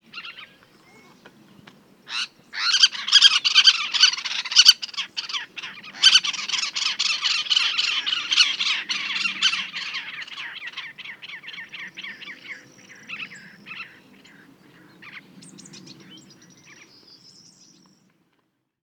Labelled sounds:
Great Spotted Cuckoo (Clamator glandarius)
- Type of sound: call
- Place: West Jaraicejo, Extremadura, Spain
- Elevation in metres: 440
- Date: 2013-04-02 19:03